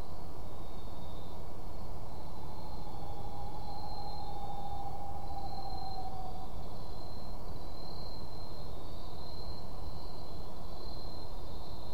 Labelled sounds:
Foothill Screech Owl (Megascops roraimae)